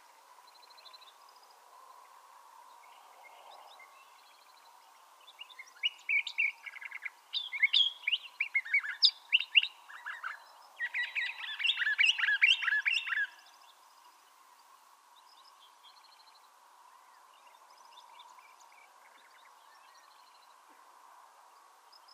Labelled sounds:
Curve-billed Thrasher (Toxostoma curvirostre)